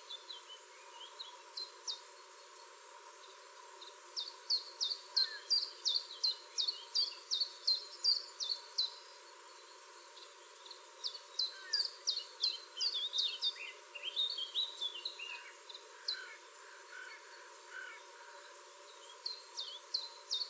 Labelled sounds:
Eurasian Blackcap (Sylvia atricapilla)
- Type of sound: song